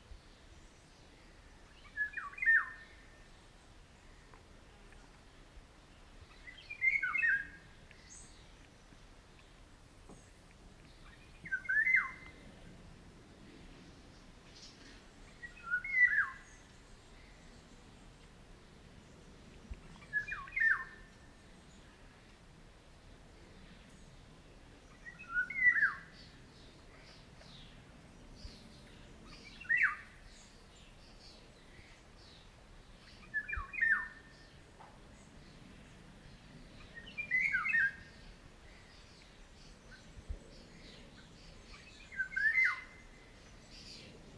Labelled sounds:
Eurasian Golden Oriole (Oriolus oriolus)
- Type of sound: song